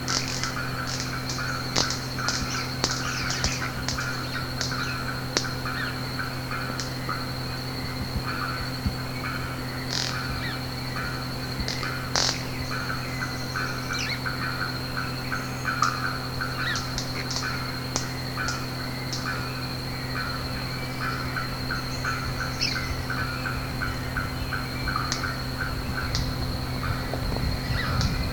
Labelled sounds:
White-bearded Manakin (Manacus manacus)
- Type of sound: lekking
- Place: Asa Wright Nature Center, Trinidad & Tobago
- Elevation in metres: 500
- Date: 1989-07-19